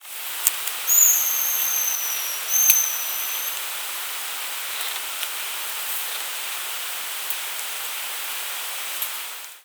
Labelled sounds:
Bronze-olive Pygmy Tyrant (Pseudotriccus pelzelni)
- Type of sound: song
- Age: adult
- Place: Reserva Natural La Luciana, Santa Rosa, Cauca, Colombia
- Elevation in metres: 1700
- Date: 2021-08-25 15:30